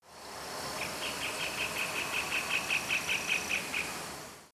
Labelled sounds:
White-throated Kingfisher (Halcyon smyrnensis)
- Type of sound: call
- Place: Yumurtalık Lagünleri Milli Parkı (Halep çamı ormanı), Adana, Turkey
- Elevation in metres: 0
- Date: 2020-12-13 14:50